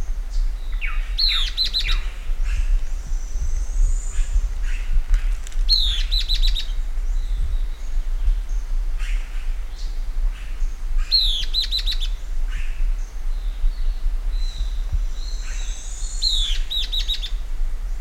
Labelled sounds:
Euler's Flycatcher (Lathrotriccus euleri)
- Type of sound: song